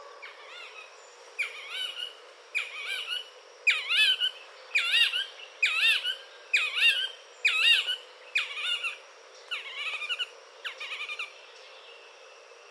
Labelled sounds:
Cinnamon-banded Kingfisher (Todiramphus australasia)
- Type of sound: call
- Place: Camplong Forest Patch, West Timor, Indonesia
- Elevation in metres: 240
- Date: 2017-06-21 07:00